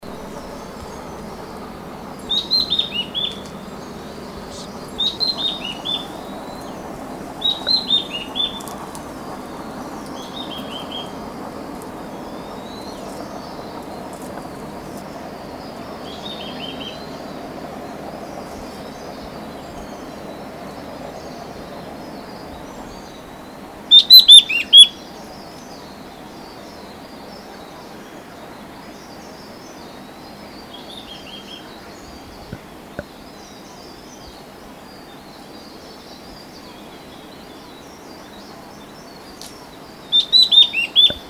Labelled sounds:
Mountain Wren-Babbler (Gypsophila crassa)
- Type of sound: song
- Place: Mount Kinabalu, Bukit Ular trail, Sabah, Borneo, Malaysia
- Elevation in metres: 1700
- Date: 2009-08-14
- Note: Quite close at the beginning of the Bukit Ular Trail